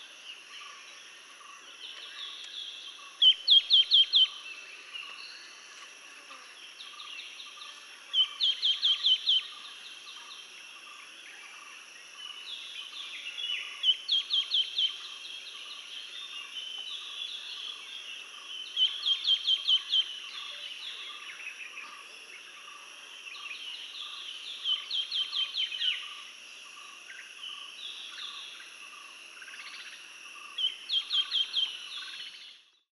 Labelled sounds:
Square-tailed Bulbul (Hypsipetes ganeesa)